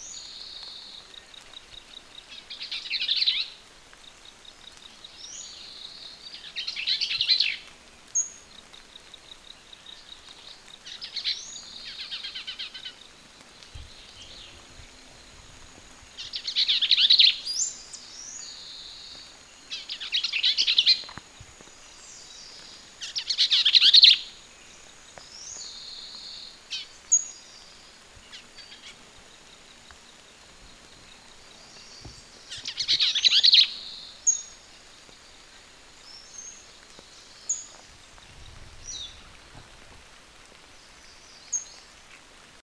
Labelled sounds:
Pacific-slope Flycatcher (Empidonax difficilis)
- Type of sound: call